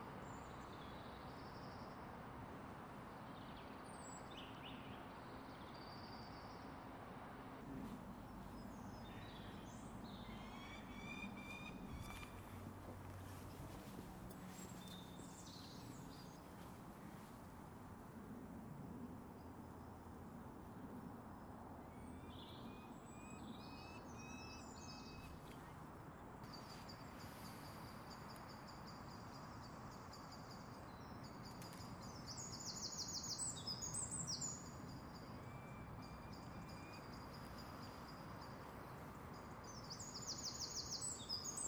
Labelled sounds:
Peregrine Falcon (Falco peregrinus)
- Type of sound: call